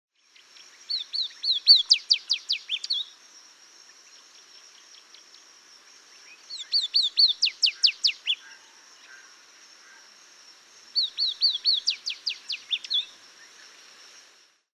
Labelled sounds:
Striped Pipit (Anthus lineiventris)
- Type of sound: song
- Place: Hills south of Sinda, Eastern province, Zambia
- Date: 2017-12-07 05:45